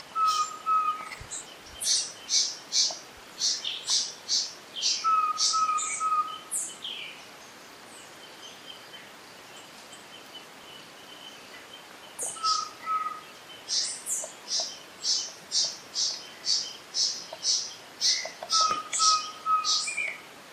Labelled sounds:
East Brazilian Pygmy Owl (Glaucidium minutissimum)
- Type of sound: song
- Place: São Bento do Sul, Estrada do tropeiro, Santa Catarina, Brazil
- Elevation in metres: 120
- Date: 2022-05-14 12:42